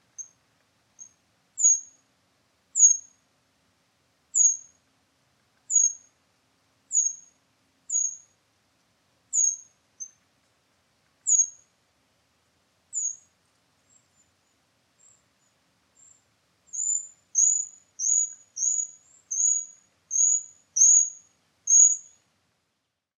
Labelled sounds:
Eurasian Treecreeper (Certhia familiaris)
- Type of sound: call